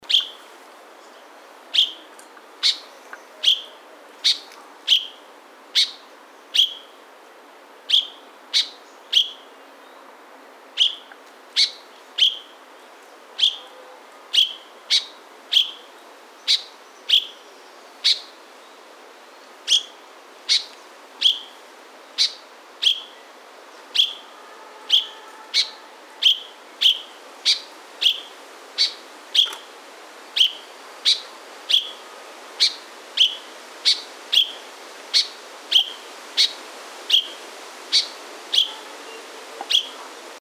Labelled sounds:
Orange-bellied Leafbird (Chloropsis hardwickii)
- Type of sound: call
- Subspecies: melliana
- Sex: male
- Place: Fuzhou Forest Park, Fuzhou, Fujian Province, China
- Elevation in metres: 70
- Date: 2014-05-09 18:59